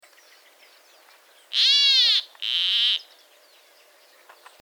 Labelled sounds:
Peruvian Plantcutter (Phytotoma raimondii)
- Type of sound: song?
- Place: Rafan, Lambayeque, Peru
- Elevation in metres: 20
- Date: 2010-01-17 10:00
- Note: Alternate call or song from a male bird, heard far less often that the single note call